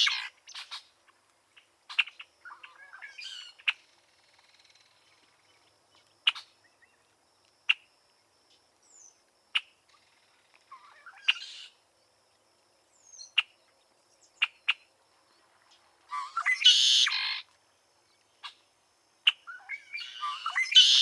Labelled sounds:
Red-winged Blackbird (Agelaius phoeniceus)